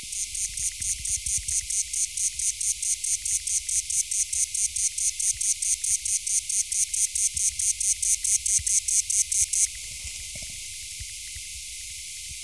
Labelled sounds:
Tindale's Shield-back (Oligodectoides tindalei)
- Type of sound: calling song
- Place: West Stirling Range National Park, Parking place Mt. Trio, Australia
- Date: 1989-04-20 20:00